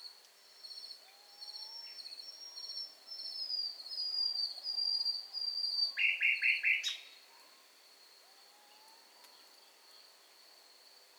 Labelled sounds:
Common Nightingale (Luscinia megarhynchos)